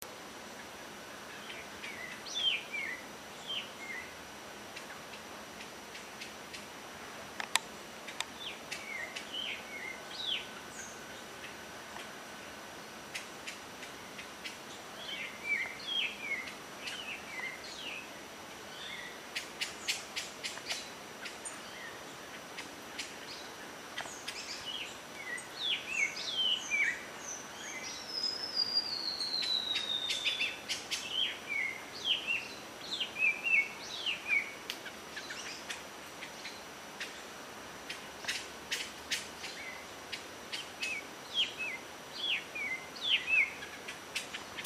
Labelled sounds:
Red-crowned Ant Tanager (Habia rubica)
- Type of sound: call, song
- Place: Criciúma, Criciúma, Santa Catarina, Brazil
- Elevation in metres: 60
- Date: 2011-07-06 17:15